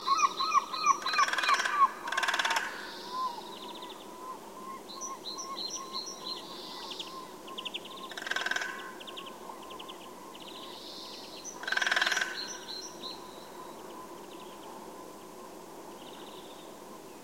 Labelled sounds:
Lesser Spotted Woodpecker (Dryobates minor)
- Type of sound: Drumming
- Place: Straumsbukta SNI, Norway
- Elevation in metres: 25
- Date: 2012-04-09 05:00